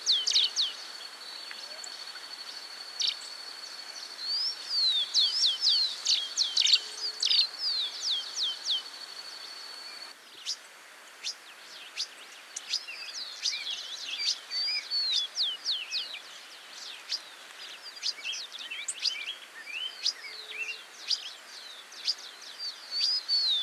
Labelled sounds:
Grey-crested Finch (Lophospingus griseocristatus)